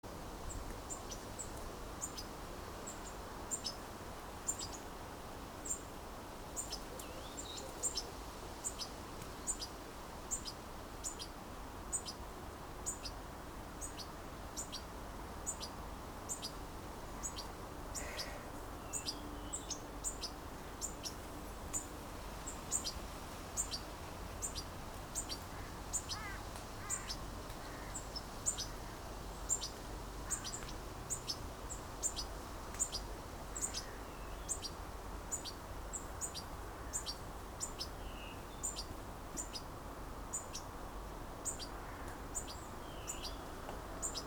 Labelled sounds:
European Goldfinch (Carduelis carduelis)
- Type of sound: call, family group-call
- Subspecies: volgensis
- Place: Viktoriya, gorod Cheboksary, Chuvashia, Russian Federation
- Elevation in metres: 120
- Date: 2019-06-27 08:00